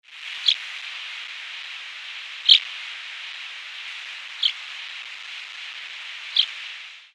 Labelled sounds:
Rufous-banded Miner (Geositta rufipennis)
- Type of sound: song
- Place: Uspallata, Mendoza, Argentina
- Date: 2004-02-13